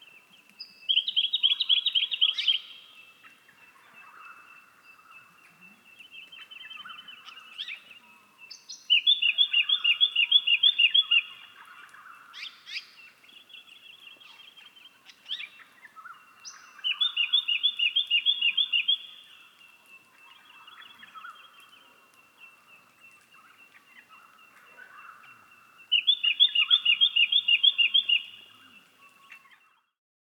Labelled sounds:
Jacky Winter (Microeca fascinans)
- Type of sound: song